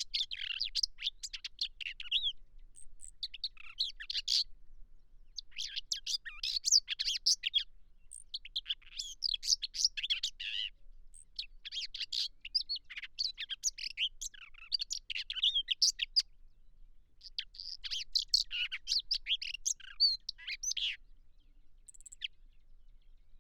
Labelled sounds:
Common Whitethroat (Curruca communis)
- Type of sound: plastic song